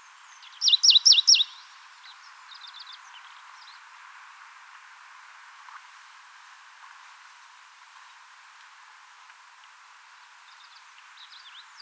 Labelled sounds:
Dusky Warbler (Phylloscopus fuscatus)
- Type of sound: song